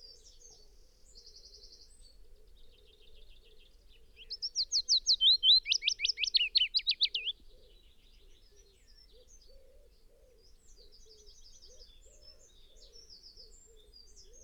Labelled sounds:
Willow Warbler (Phylloscopus trochilus)
- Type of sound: song